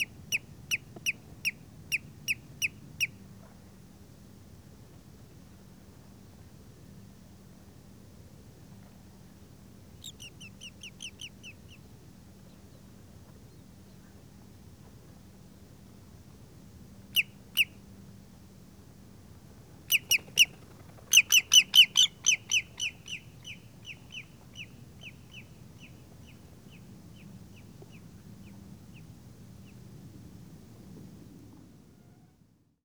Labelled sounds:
Common Greenshank (Tringa nebularia)